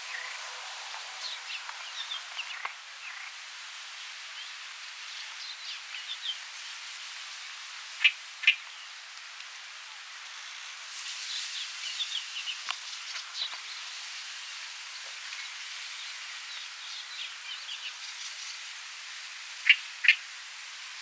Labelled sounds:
Clamorous Reed Warbler (Acrocephalus stentoreus)
- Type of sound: call